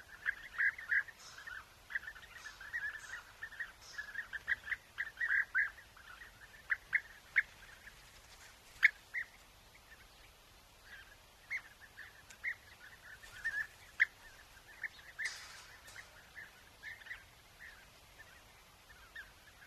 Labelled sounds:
European Bee-eater (Merops apiaster)